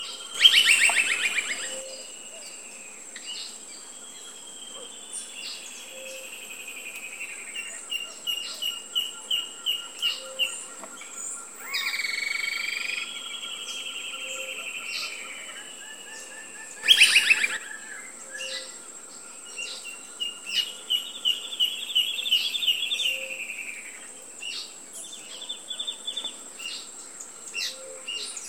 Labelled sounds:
Red-billed Scythebill (Campylorhamphus trochilirostris)
- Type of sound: song
- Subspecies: devius
- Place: Ramal do Noca, Rio Branco, Acre, Brazil
- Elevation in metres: 200
- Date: 2018-08-03 09:00
- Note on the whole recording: Three calls in response to playback; same bird as in XC431918